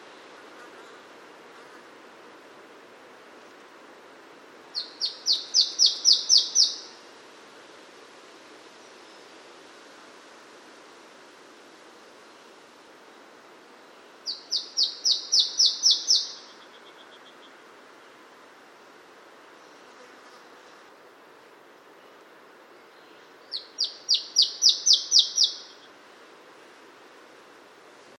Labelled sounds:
Rufous Scrubbird (Atrichornis rufescens)